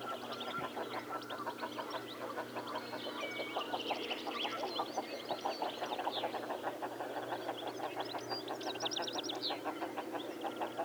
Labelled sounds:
Common Eider (Somateria mollissima)
- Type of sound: call